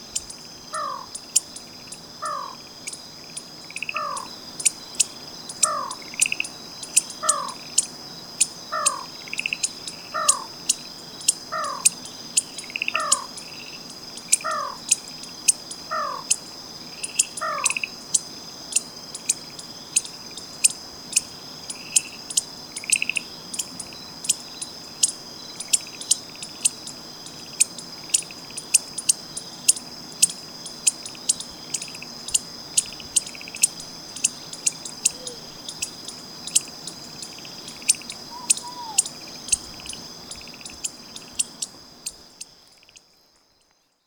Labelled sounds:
Wedge-tailed Grass Finch (Emberizoides herbicola)
- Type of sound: call